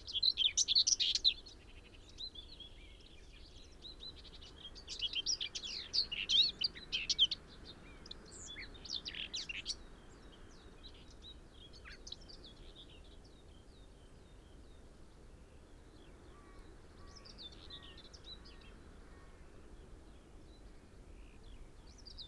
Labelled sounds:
Common Whitethroat (Curruca communis)
- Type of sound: song